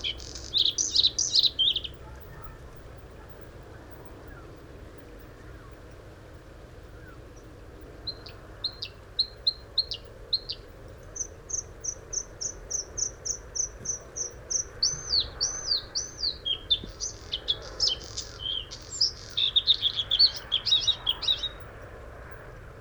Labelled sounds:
Bluethroat (Luscinia svecica)
- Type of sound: song